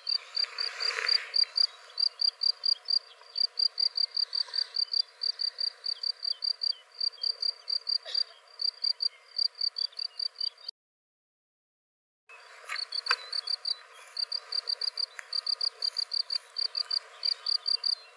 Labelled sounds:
Field Cricket (Gryllus campestris)
- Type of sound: song